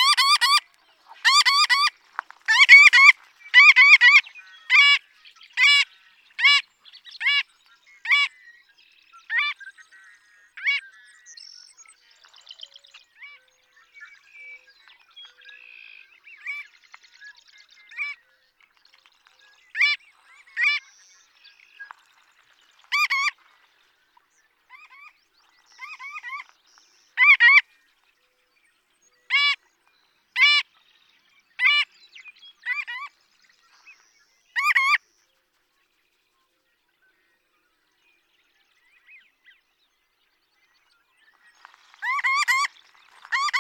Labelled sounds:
Marbled Godwit (Limosa fedoa)
- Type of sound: call